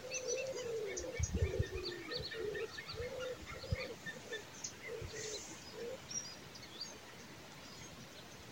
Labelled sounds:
White-tailed Eagle (Haliaeetus albicilla)
- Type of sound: call
- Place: Sikirevci, Općina Sikirevci, Brodsko-posavska županija, Croatia
- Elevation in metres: 80
- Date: 2021-08-18 17:00